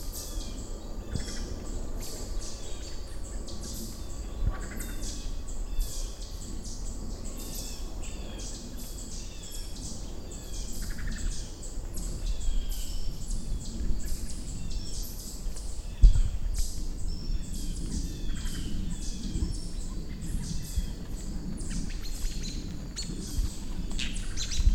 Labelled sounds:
Wood Thrush (Hylocichla mustelina)
- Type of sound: call
- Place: Brinton Brook Sanctuary, Croton, New York, United States
- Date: 2016-09-18 18:05